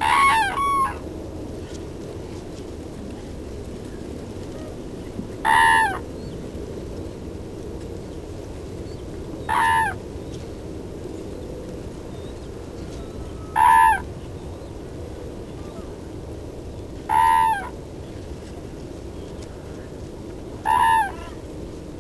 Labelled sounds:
Common Crane (Grus grus)
- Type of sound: call